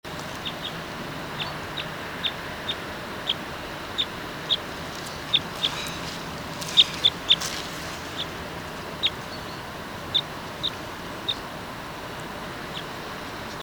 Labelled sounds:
Parrot Crossbill (Loxia pytyopsittacus)
- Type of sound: flight call
- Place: Gåsudden, Strandstuviken, Sweden
- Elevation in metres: 0
- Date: 2023-11-05 12:22